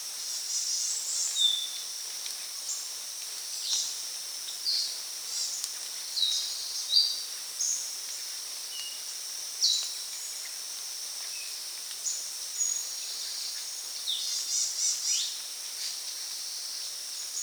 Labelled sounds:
Visayan Blue Fantail (Rhipidura samarensis)
- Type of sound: call